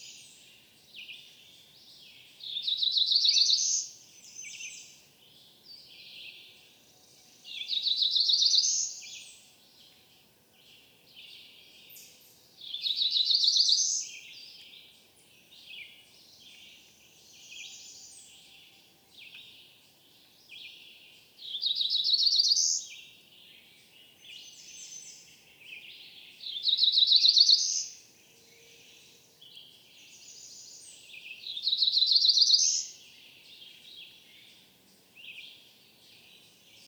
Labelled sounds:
Cerulean Warbler (Setophaga cerulea)
- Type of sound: song